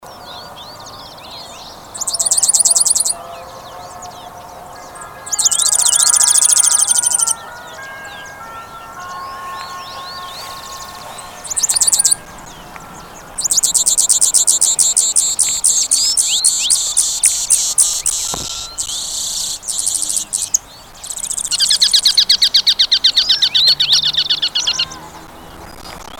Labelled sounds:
Grassland Yellow Finch (Sicalis luteola)
- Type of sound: song
- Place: Tablas Monte, Cochabamba, Bolivia
- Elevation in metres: 2700
- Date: 2000-02-13 8:30